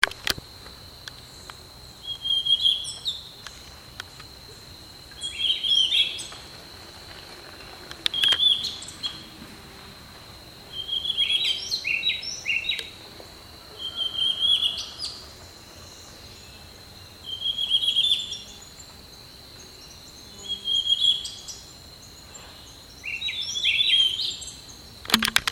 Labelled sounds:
Black-billed Peppershrike (Cyclarhis nigrirostris)
- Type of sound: song
- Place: Cali, Valle del Cauca, Colombia
- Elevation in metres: 2000
- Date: 2017-06-04 08:00